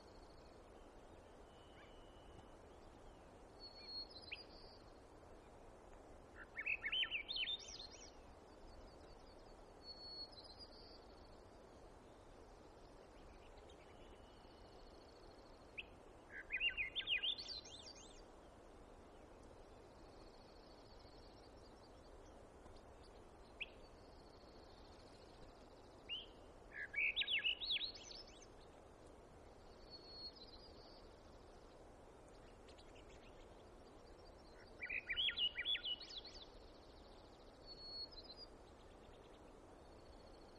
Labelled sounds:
Swainson's Thrush (Catharus ustulatus)
- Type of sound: song